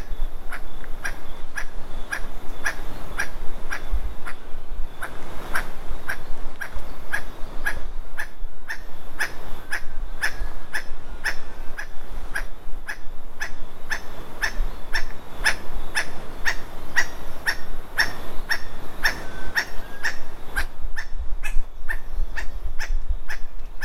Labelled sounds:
White-throated Toucanet (Aulacorhynchus albivitta)
- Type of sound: song